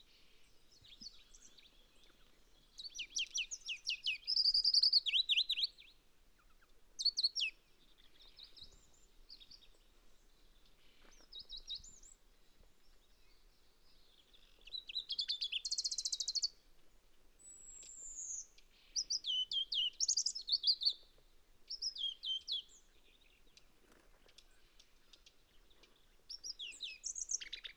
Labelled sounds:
Pallas's Leaf Warbler (Phylloscopus proregulus)
- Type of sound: song